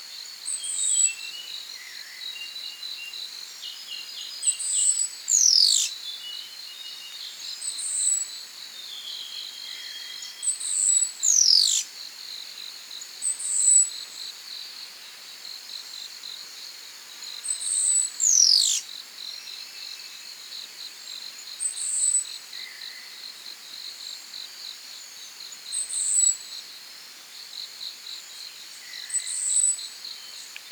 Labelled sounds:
Long-tailed Bush Warbler (Locustella caudata)